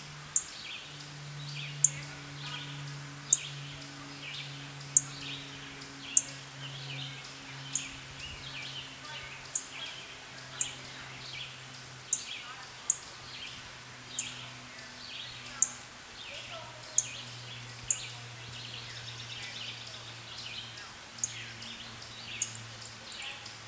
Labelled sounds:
Chipping Sparrow (Spizella passerina)
- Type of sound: call